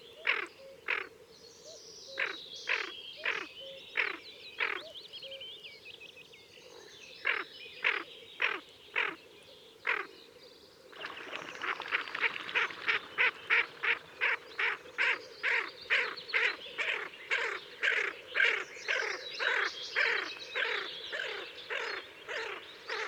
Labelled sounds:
Tufted Duck (Aythya fuligula)
- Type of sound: call